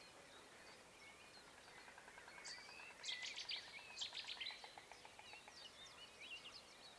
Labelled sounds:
White Stork (Ciconia ciconia)
- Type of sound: bill clapping
- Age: adult
- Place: Arrondissement d'Abbeville (near Saigneville), Somme, Hauts-de-France, France
- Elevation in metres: 10
- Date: 2020-04-23 20:30
- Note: On it nest